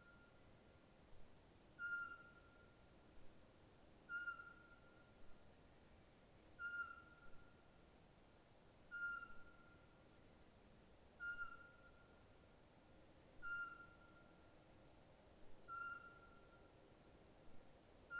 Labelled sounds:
Eurasian Pygmy Owl (Glaucidium passerinum)
- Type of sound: song